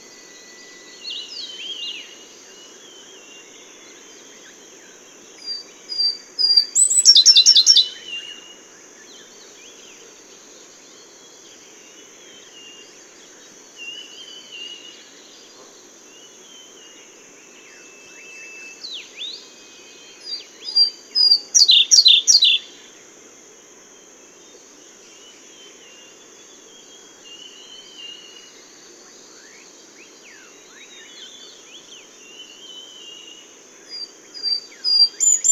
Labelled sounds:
Indian Blue Robin (Larvivora brunnea)
- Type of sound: song